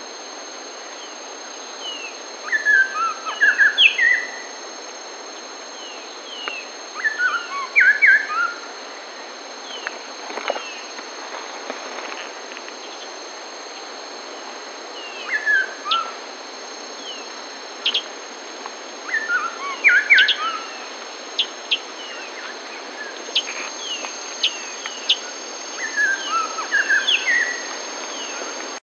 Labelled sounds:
Rwenzori Hill Babbler (Sylvia atriceps)
- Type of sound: song